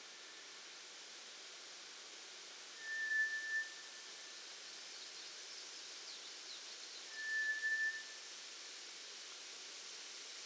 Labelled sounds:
White's Thrush (Zoothera aurea)
- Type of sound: song